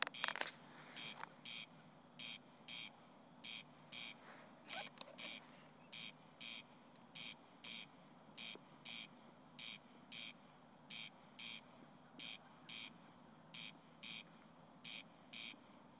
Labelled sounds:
Corn Crake (Crex crex)
- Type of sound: song
- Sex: male
- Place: Årnestangen, Nordre Øyeren naturreservat (near Smestad), Rælingen, Viken, Norway
- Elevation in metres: 100
- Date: 2023-06-14 00:45